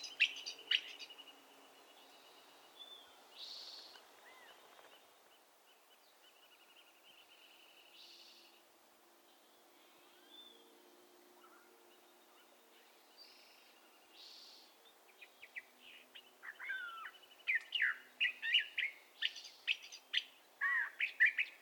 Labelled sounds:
California Thrasher (Toxostoma redivivum)
- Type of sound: song